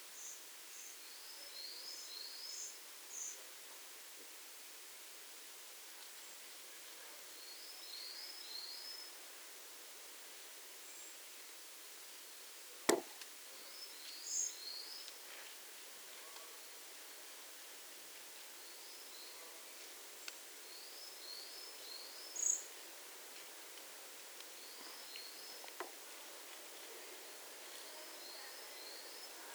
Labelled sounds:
Eurasian Treecreeper (Certhia familiaris)